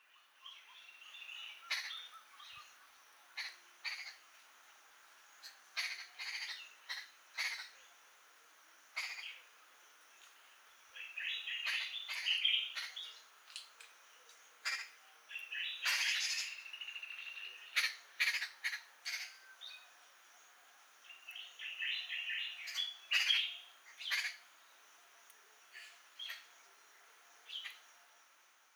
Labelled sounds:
Blackcap Babbler (Turdoides reinwardtii)
- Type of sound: song
- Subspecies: reinwardtii
- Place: Le Firdou, Kolda, Kolda Region, Senegal
- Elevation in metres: 10
- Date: 2017-05-17 07:00